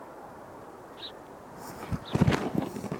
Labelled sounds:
Richard's Pipit (Anthus richardi)
- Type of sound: call
- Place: Great Britain (near Collieston), Aberdeenshire, Scotland, United Kingdom
- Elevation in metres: 40
- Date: 2020-11-01 13:00
- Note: One seen at Forvie NNR